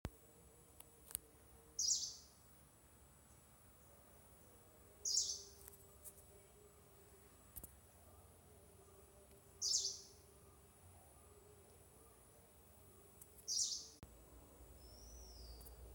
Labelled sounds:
Green Warbler (Phylloscopus nitidus)
- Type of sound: call
- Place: Kunnam, Mavelikara, Alappuzha, India
- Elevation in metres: 10
- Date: 2016-02-19 10:00